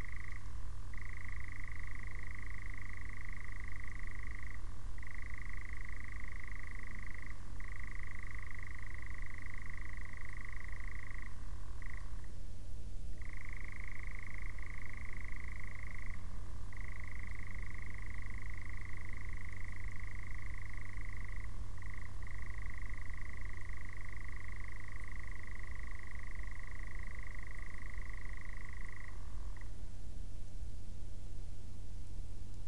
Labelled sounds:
European Nightjar (Caprimulgus europaeus)
- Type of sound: song